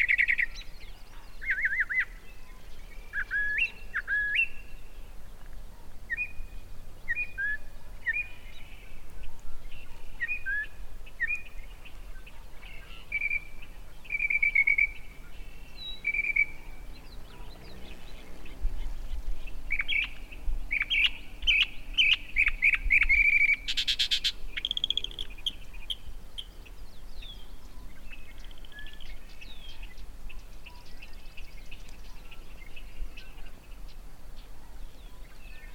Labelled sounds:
Northern Mockingbird (Mimus polyglottos)
- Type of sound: song